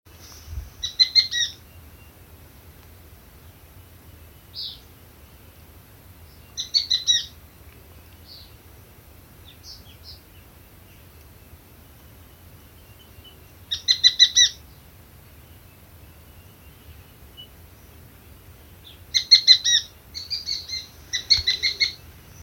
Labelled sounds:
Rusty-headed Spinetail (Synallaxis fuscorufa)
- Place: El Dorado Nature Reserve, Santa Marta, Magdalena, Colombia
- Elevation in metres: 2000
- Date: 2023-03-30 10:00
- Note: the recording was edited